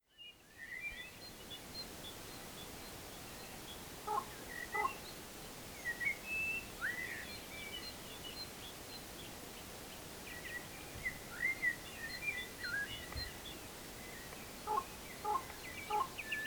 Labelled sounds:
Northern Raven (Corvus corax)
- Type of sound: aberrant, call, imitation
- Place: Sobrarbe (near Puértolas), Huesca, Aragón, Spain
- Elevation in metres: 1400
- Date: 2021-05-20 06:30
- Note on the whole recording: Noise-reduction -10db Normalized -6db